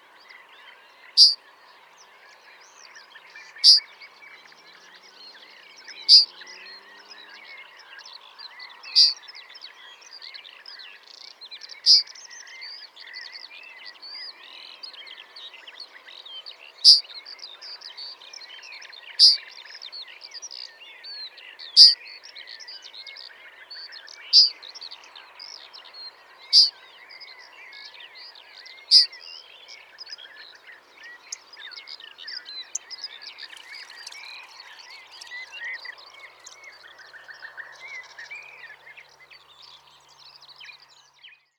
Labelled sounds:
Yellowhammer (Emberiza citrinella)